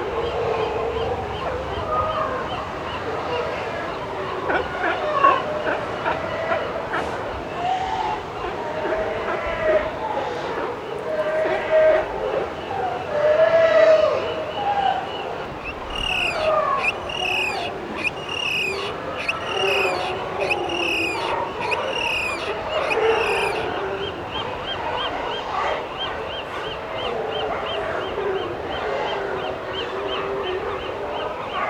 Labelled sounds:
Cassin's Auklet (Ptychoramphus aleuticus)
- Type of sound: song